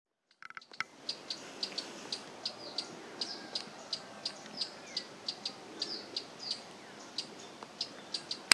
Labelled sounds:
Plain Flowerpecker (Dicaeum minullum)
- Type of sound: call
- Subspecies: olivaceum
- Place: Sepoydhura Tea Garden, Darjeeling, West Bengal, India
- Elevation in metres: 550
- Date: 2021-01-16 06:50